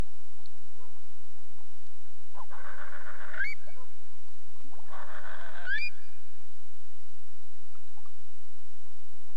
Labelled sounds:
Eurasian Curlew (Numenius arquata)
- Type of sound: nocturnal flight call
- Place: Ballyvoge, Cork, County Cork, Ireland
- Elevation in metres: 50
- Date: 2021-11-04 02:00